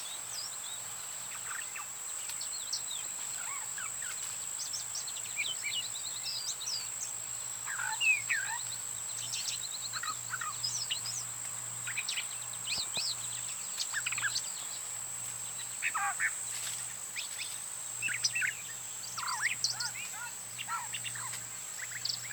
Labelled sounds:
Brown Thrasher (Toxostoma rufum)
- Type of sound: song